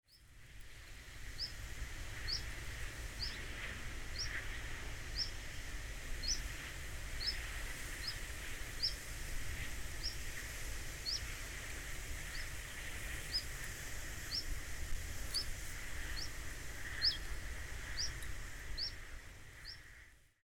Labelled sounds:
Common Chiffchaff (Phylloscopus collybita)
- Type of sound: call, sweeoo call
- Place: Eemshaven, Eemsmond, Groningen, Netherlands
- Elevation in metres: 0
- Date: 2017-03-21 12:00
- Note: In a flock of 6 Common Chiffchafs at least 2 ex with the Sweeoo-call. That day I heard 7 ex with this call in the Eemshaven. Many birds showed clear white underparts and little greene on the upperparts